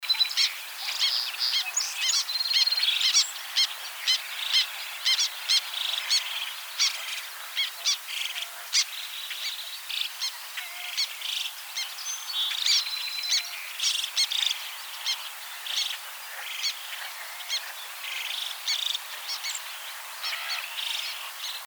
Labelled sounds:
Black Tern (Chlidonias niger)
- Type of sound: call
- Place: Goose Lake Natural Area, Hebron, McHenry County, Illinois, United States
- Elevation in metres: 260
- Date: 2016-07-04 10:46